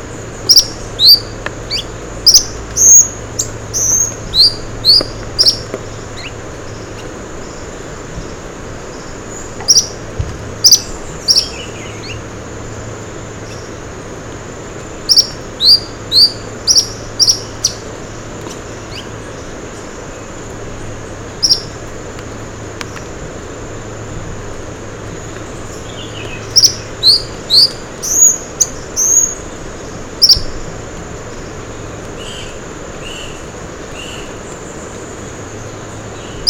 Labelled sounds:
Scaly-breasted Hummingbird (Phaeochroa cuvierii)
- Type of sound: song